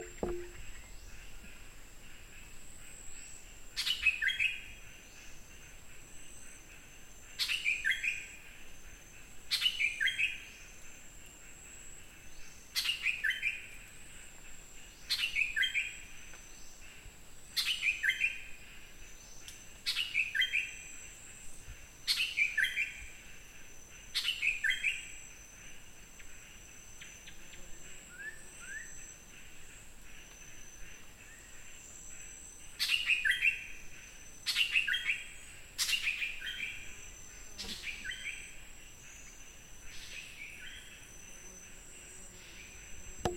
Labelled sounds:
Shining Drongo (Dicrurus atripennis)
- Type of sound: song
- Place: Parc National de la Forêt de Taï, Ivory Coast
- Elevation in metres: 130
- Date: 2014-06-09 13:00
- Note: Bird flying off while singing at the end of the recording